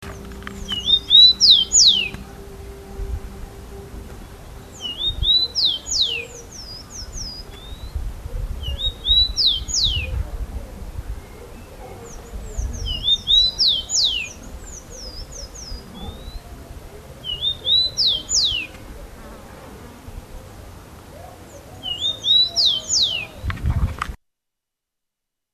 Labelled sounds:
Rufous-collared Sparrow (Zonotrichia capensis)
- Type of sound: Song
- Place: Sitio Da. Brasilina, Londrina - PR, Brazil
- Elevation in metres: 400
- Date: 2009-09-20 14:39